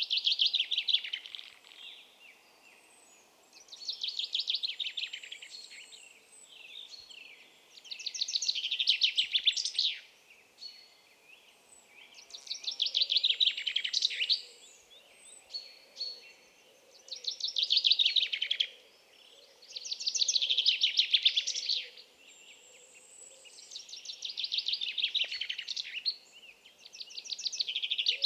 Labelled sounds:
Common Chaffinch (Fringilla coelebs)
- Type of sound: song